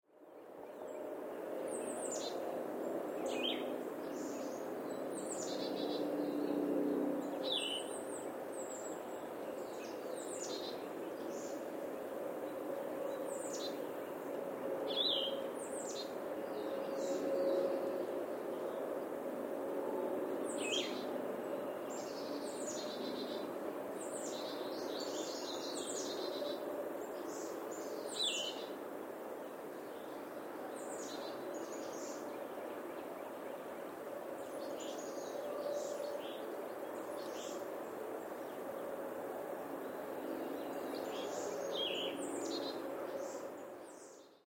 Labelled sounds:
Yellow-throated Vireo (Vireo flavifrons)
- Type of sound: song
- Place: Austin, Travis County, Texas, United States
- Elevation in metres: 120
- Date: 2020-07-10 08:30